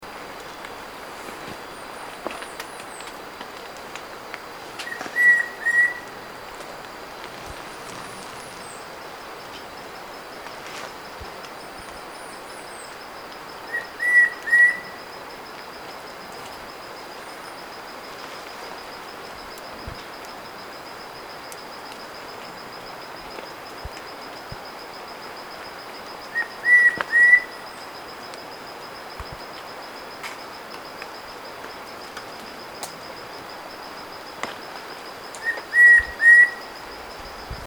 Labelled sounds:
Yellow-breasted Antpitta (Grallaria flavotincta)
- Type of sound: song
- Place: RNA Las Tangaras, Choco, Colombia
- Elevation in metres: 750
- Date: 2016-07-19 09:00